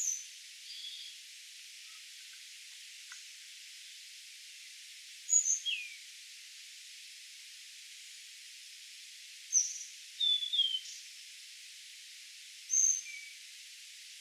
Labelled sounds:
Sunda Blue Flycatcher (Cyornis caerulatus)
- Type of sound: call, song
- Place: SAFE project, Sabah, Borneo, Malaysia
- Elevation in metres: 172
- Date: 2019-08-03 07:32